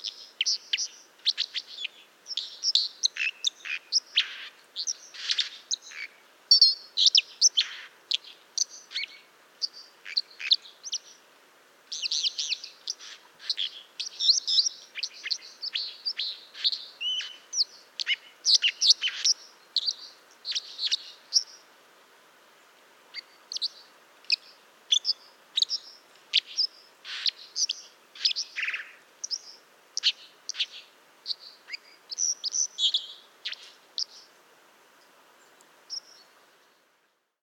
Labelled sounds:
White-throated Dipper (Cinclus cinclus)
- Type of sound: song